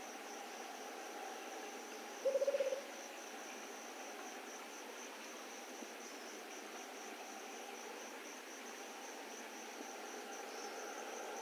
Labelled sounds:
Rufous-capped Motmot (Baryphthengus ruficapillus)
- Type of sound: song